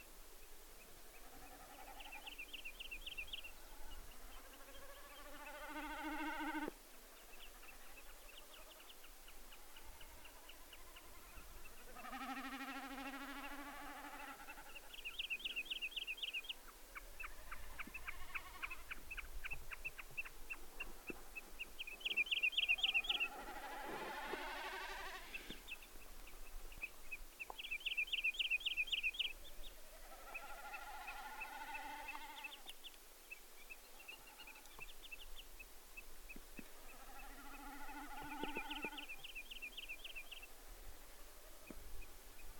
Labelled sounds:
Wood Sandpiper (Tringa glareola)